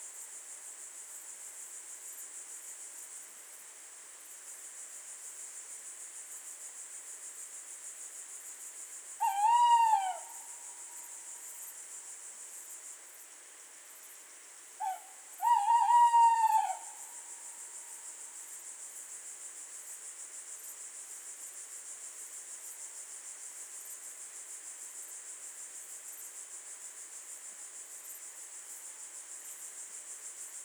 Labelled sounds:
Tawny Owl (Strix aluco)